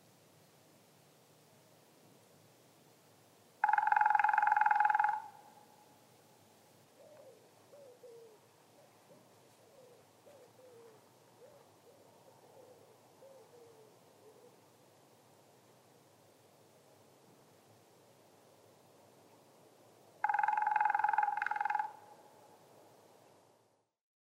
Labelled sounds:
Grey-headed Woodpecker (Picus canus)
- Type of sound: drumming